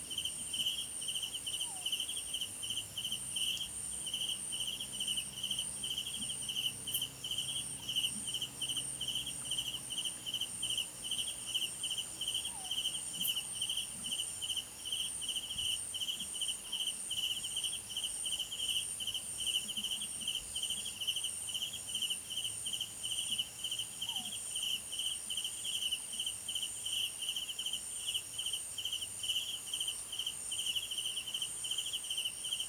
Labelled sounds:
Collared Scops Owl (Otus lettia)
- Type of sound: song
- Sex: male
- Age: adult
- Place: Song Phi Nong, Kaeng Krachan District, Phetchaburi, Thailand
- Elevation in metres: 110
- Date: 2023-11-24 22:40